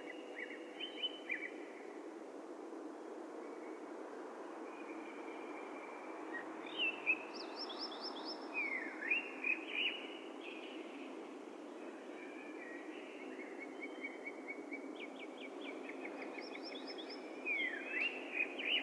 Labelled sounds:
Chinese Blackbird (Turdus mandarinus)
- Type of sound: dawn song